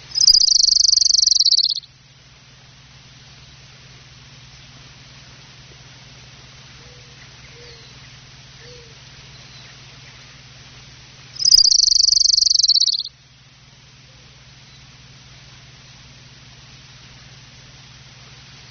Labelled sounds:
Orange-crowned Warbler (Leiothlypis celata)
- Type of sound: song